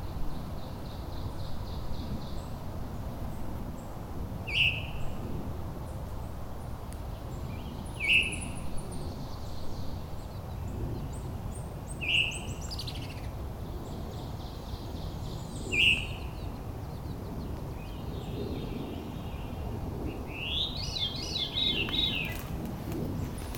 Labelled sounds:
Veery (Catharus fuscescens)